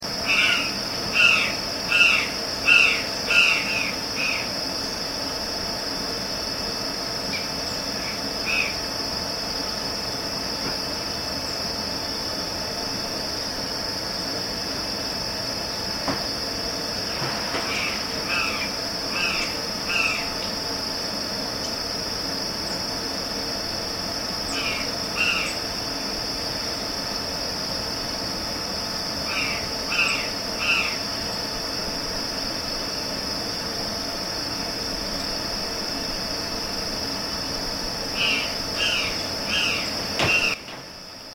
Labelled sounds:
Curl-crested Jay (Cyanocorax cristatellus)
- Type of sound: song
- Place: Viçosa, Minas Gerais, Brazil
- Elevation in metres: 800
- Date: 2011-05-04 15:30